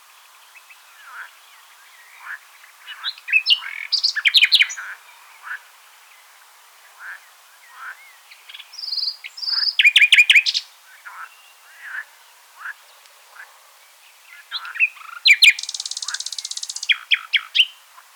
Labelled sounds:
Common Nightingale (Luscinia megarhynchos)
- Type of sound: song